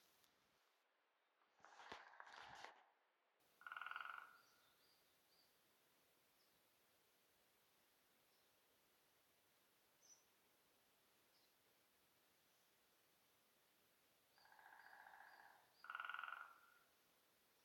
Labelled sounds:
Eurasian Three-toed Woodpecker (Picoides tridactylus)
- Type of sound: drumming
- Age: adult
- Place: Styggkärrets Naturreservat, Sweden
- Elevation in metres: 70
- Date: 2021-03-27 06:30